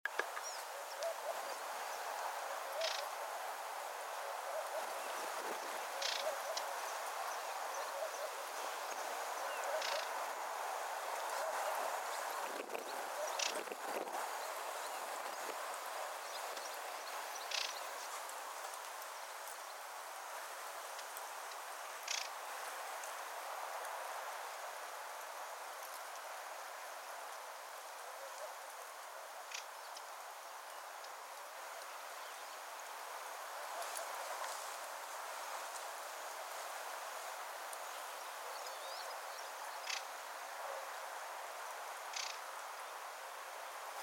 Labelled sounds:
Arabian Warbler (Curruca leucomelaena)
- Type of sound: call
- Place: Jazan, Saudi Arabia
- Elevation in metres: 160
- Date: 2014-01-22 16:00